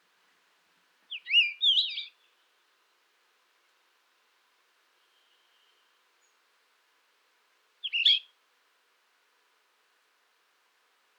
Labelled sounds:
Yellow-rumped Flycatcher (Ficedula zanthopygia)
- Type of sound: song
- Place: nr Xiaolongmen Nat Forest Park, Beijing, Beijing Shi, China
- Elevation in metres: 1100
- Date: 2010-06-10 18:00